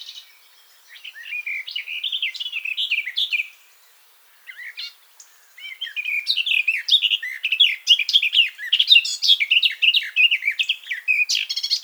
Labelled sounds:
Garden Warbler (Sylvia borin)
- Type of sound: song